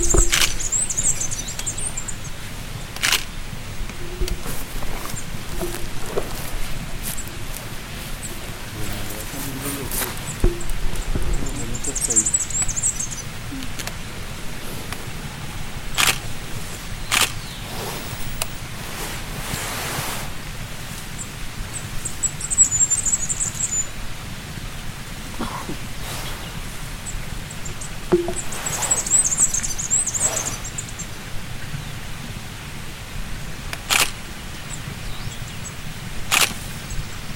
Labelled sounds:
Masked Flowerpiercer (Diglossa cyanea)
- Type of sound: song
- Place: Vereda Fraylejonal, La Calera, Cundinamarca, Colombia
- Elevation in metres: 3100
- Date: 2016-08-01 07:00
- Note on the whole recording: One individual on a scrub in the border of the trail. Recording distance was 6 meters